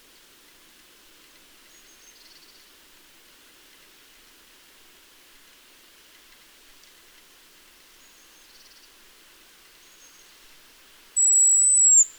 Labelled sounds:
Hazel Grouse (Tetrastes bonasia)
- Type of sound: song